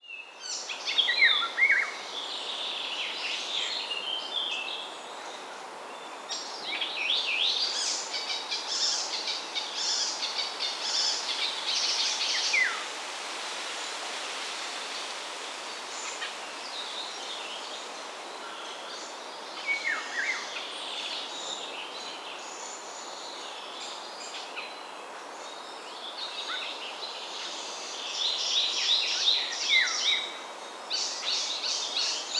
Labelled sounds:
Eurasian Golden Oriole (Oriolus oriolus)
- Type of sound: song
- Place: Vanhankaupunginlahti, Helsinki, Uusimaa, Finland
- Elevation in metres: 0
- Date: 2021-06-21 08:35